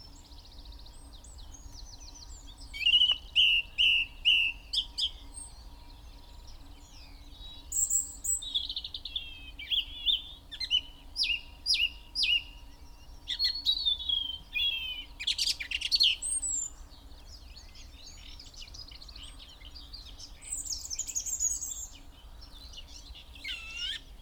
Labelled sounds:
Song Thrush (Turdus philomelos)
- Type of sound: song